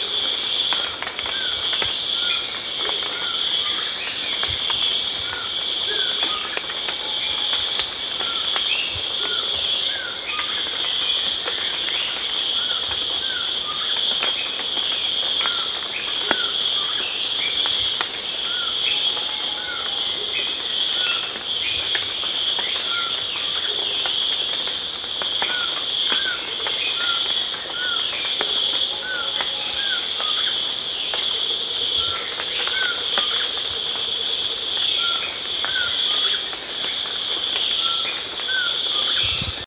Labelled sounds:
Large-headed Flatbill (Ramphotrigon megacephalum)
- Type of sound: dawn song